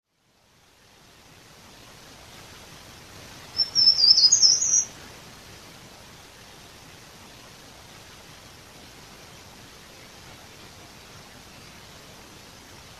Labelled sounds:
Short-toed Treecreeper (Certhia brachydactyla)
- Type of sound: song
- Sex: male
- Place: Belchovi nivi, Strelcha, Pazardzhik Province, Bulgaria
- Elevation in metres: 650
- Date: 2016-01-29 13:47